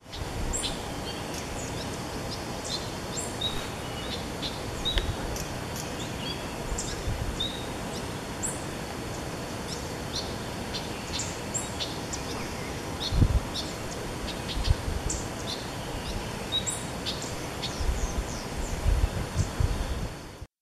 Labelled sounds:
Yellow-collared Chlorophonia (Chlorophonia flavirostris)
- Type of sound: song
- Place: Vereda La Linea, Apia, Risaralda, Colombia
- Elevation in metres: 2100
- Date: 2013-11-24 08:00